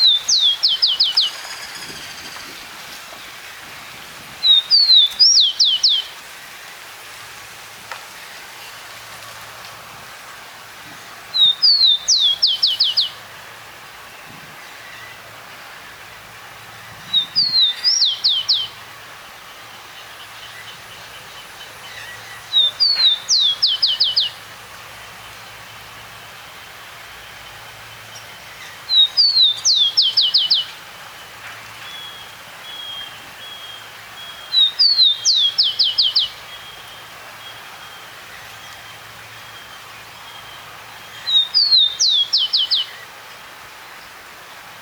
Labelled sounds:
Rufous-collared Sparrow (Zonotrichia capensis)
- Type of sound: song